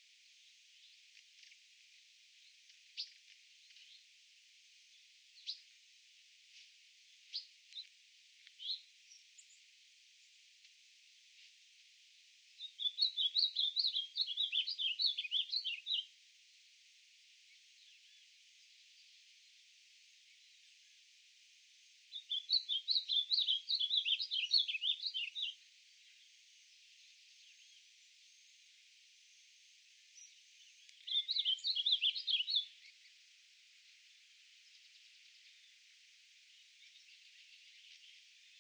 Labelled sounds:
Ultramarine Grosbeak (Cyanoloxia brissonii)
- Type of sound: song